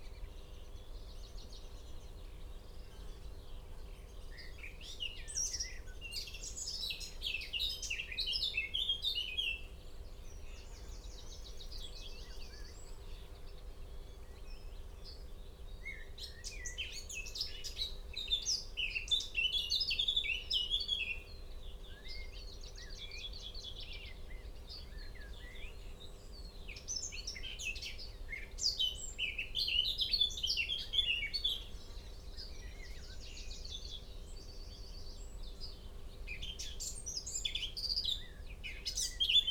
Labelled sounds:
Eurasian Blackcap (Sylvia atricapilla)
- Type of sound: song